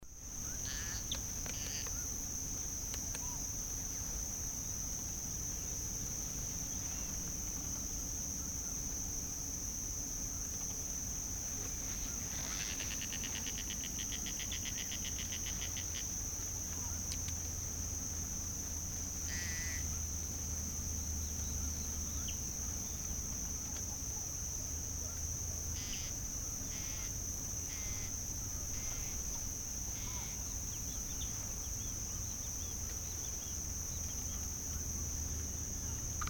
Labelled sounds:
Snail Kite (Rostrhamus sociabilis)
- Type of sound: call
- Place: Hotel Cortijo del Lago, Santa Cruz de Yojoa, Cortés, Honduras
- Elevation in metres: 650
- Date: 2014-09-21 07:00